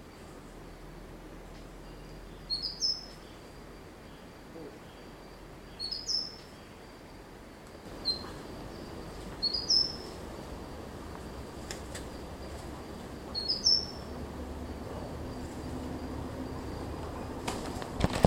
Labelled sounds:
Mistletoebird (Dicaeum hirundinaceum)
- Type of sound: call